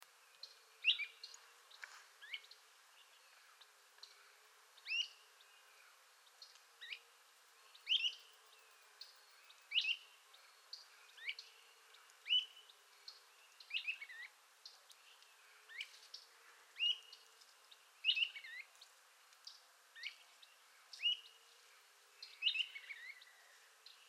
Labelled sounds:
Nutting's Flycatcher (Myiarchus nuttingi)
- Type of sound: dawn song
- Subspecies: inquietus
- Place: Panuco Road, Sinaloa, Mexico
- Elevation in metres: 600
- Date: 2019-04-19 06:24